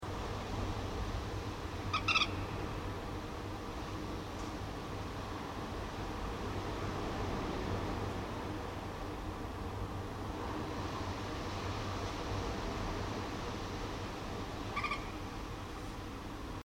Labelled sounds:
Common Moorhen (Gallinula chloropus)
- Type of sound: call, flight call, nocturnal flight call
- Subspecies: chloropus
- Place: Premià de Mar, Spain
- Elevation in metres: 0
- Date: 2020-03-23 03:00